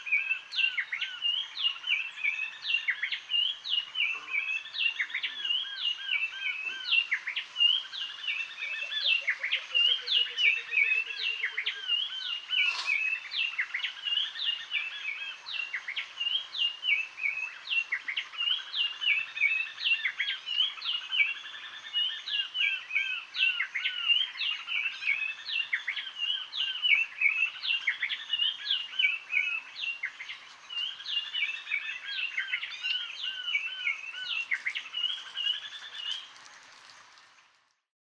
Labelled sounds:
Oriole Warbler (Hypergerus atriceps)
- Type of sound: song